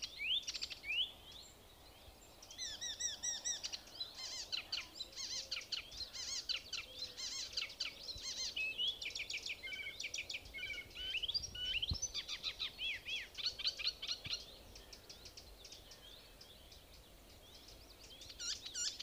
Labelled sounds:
Icterine Warbler (Hippolais icterina)
- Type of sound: song